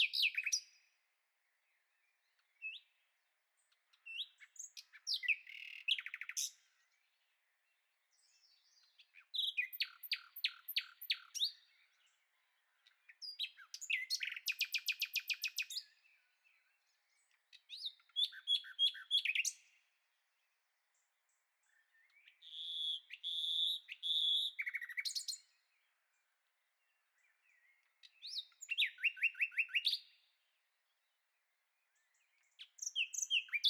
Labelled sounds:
Common Nightingale (Luscinia megarhynchos)
- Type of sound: song